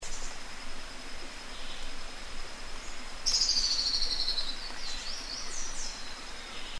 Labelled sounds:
Rufous-breasted Leaftosser (Sclerurus scansor)
- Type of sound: song
- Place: RPPN Prima Luna, Nova Trento, Santa Catarina, Brazil
- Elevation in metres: 900
- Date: 2014-01-12 07:00